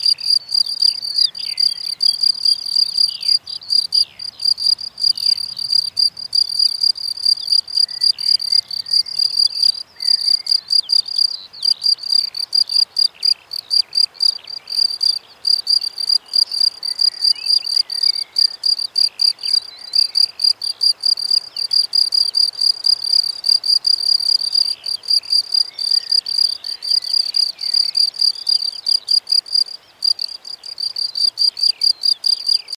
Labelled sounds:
Field Cricket (Gryllus campestris)
- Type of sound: song